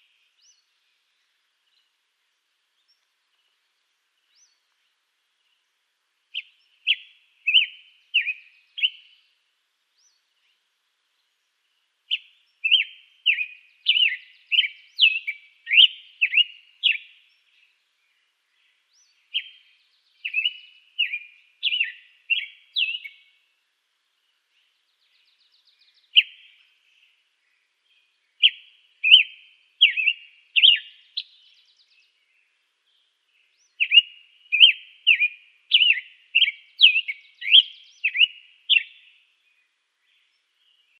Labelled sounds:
Hepatic Tanager (Piranga hepatica)